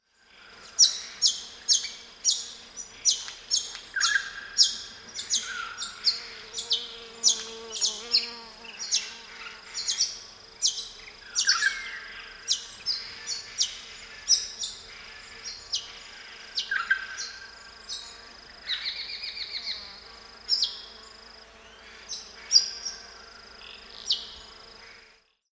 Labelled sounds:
White-plumed Honeyeater (Ptilotula penicillata)
- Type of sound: call
- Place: Warrumbungle National Park, New South Wales, Australia
- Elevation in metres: 460
- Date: 2015-03-31 17:00